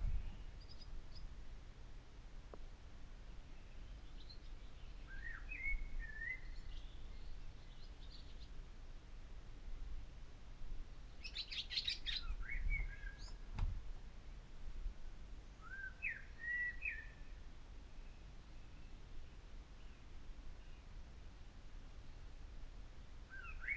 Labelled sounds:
Barn Swallow (Hirundo rustica)